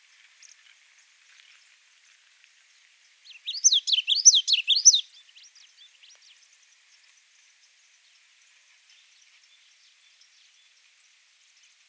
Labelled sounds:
Common Yellowthroat (Geothlypis trichas)
- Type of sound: song
- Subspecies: melanops
- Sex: male
- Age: adult
- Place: Tláhuac (near Ciudad de México), Ciudad de México, Mexico
- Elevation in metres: 2200
- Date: 2020-07-13 07:30